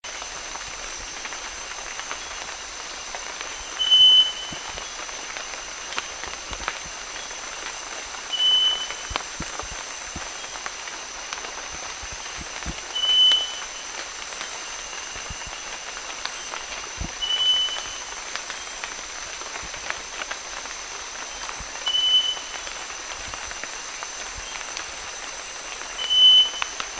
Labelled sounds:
Blackcap Illadopsis (Illadopsis cleaveri)
- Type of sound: song
- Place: Ankasa Game Reserve, Ghana
- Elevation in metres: 80
- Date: 2013-09-14 17:20